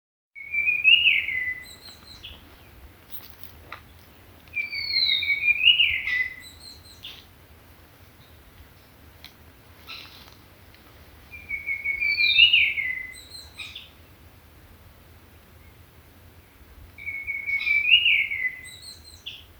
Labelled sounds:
Orange Ground Thrush (Geokichla gurneyi)
- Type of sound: call, song
- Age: adult
- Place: Mipande, Kilolo, Iringa Region, Tanzania
- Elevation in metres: 1900
- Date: 2021-08-20 16:30
- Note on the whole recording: From the Undergrowth